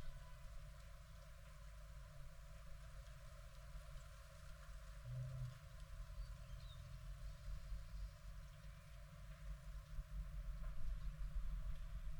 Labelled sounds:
Eurasian Blue Tit (Cyanistes caeruleus)